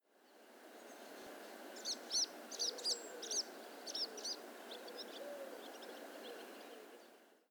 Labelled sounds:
Barn Swallow (Hirundo rustica)
- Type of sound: flight call
- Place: Tychy Hetmańska (near Tychy), Tychy, śląskie, Poland
- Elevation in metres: 260
- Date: 2020-06-23 04:49